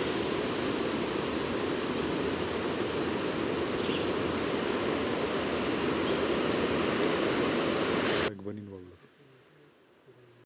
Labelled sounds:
Blackburnian Warbler (Setophaga fusca)